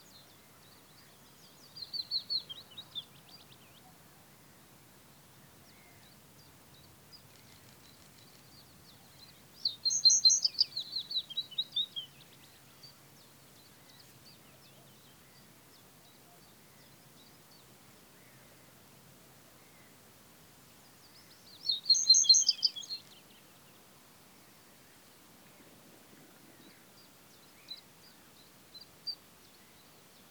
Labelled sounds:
Common Reed Bunting (Emberiza schoeniclus)
- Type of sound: song